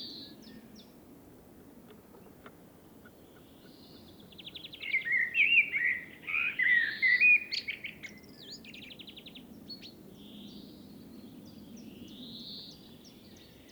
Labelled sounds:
Common Blackbird (Turdus merula)
- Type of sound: song